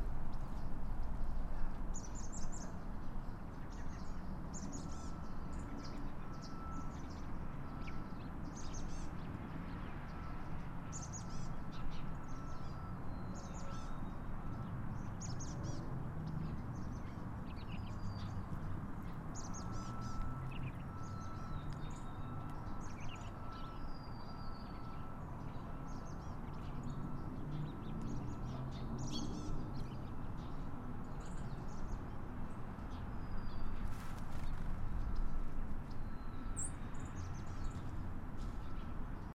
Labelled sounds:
Golden-crowned Sparrow (Zonotrichia atricapilla)
- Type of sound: individuals